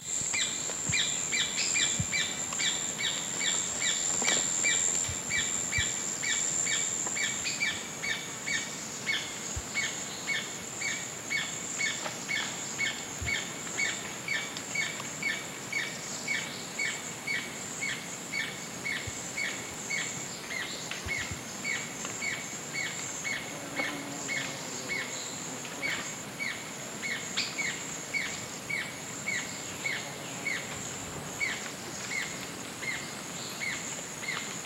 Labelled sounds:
Paradise Jacamar (Galbula dea)
- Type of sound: song
- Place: km 88 area, Bolivar 100 -, Venezuela
- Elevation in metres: 200
- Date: 2002-07-25 10:00